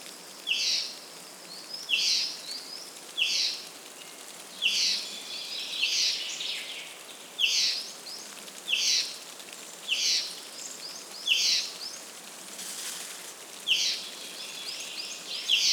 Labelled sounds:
Common Chaffinch (Fringilla coelebs)
- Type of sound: call